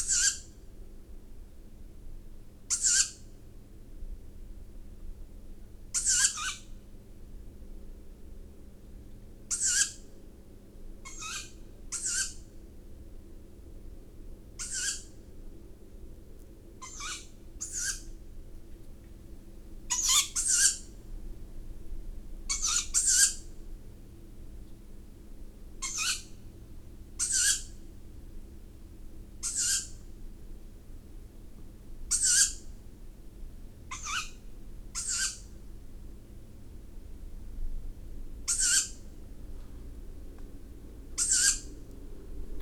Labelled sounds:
Tawny Owl (Strix aluco)
- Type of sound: call